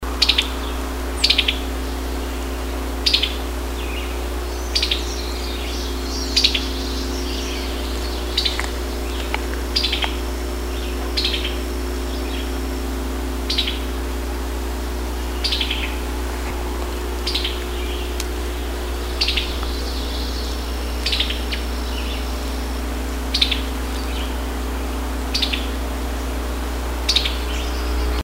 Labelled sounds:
Summer Tanager (Piranga rubra)
- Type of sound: call
- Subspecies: rubra
- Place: Black Oak Ridge Trail, Oak Ridge, Tennessee, United States
- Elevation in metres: 150
- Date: 2012-06-10